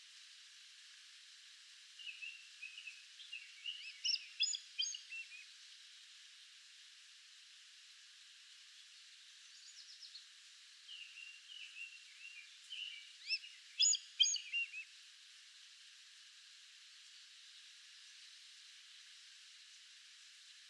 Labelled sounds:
Common Black Hawk (Buteogallus anthracinus)
- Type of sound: call